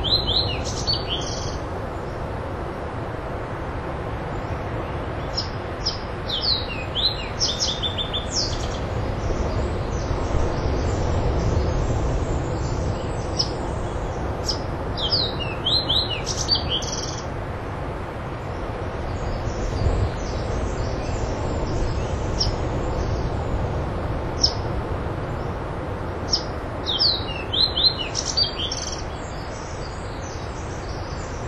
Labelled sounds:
Sooty Fox Sparrow (Passerella unalaschcensis)
- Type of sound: song